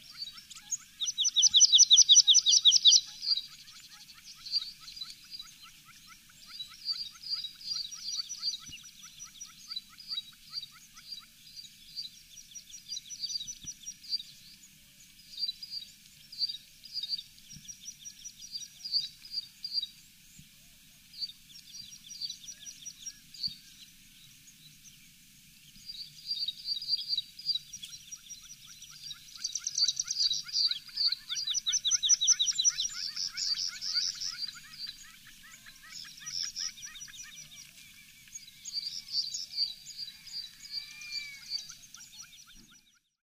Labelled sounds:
Yellow Penduline Tit (Anthoscopus parvulus)
- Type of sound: song